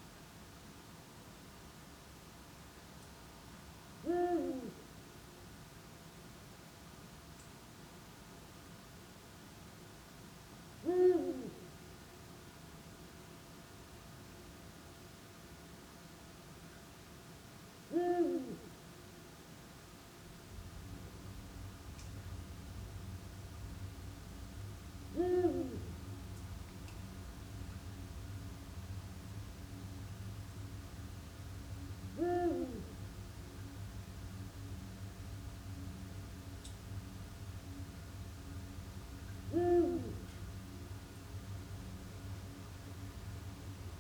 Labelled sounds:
Eurasian Eagle-Owl (Bubo bubo)